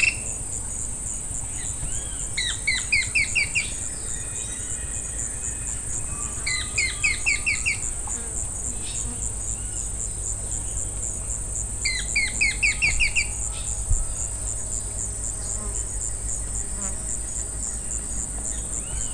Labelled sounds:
Johannes's Tody-Tyrant (Hemitriccus iohannis)
- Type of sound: song